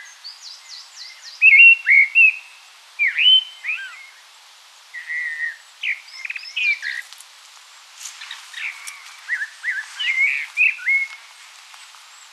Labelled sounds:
Chinese Thrush (Turdus mupinensis)
- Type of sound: song